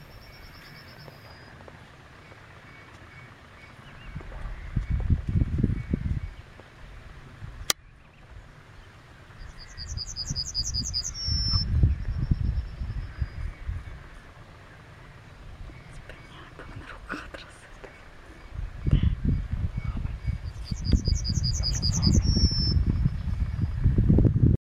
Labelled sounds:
Yellowhammer (Emberiza citrinella)
- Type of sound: song